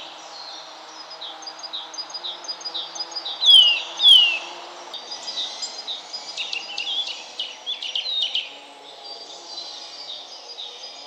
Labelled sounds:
Eurasian Nuthatch (Sitta europaea)